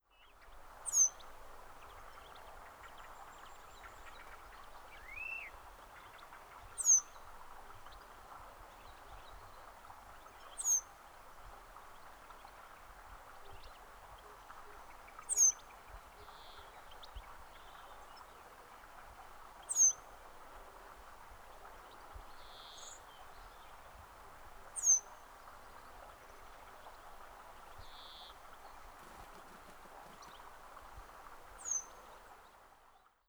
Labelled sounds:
Cirl Bunting (Emberiza cirlus)
- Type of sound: alarm call
- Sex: male
- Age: adult
- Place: Tierra de Tábara (near Tábara), Zamora, Castile and León, Spain
- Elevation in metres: 750
- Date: 2023-04-03 19:30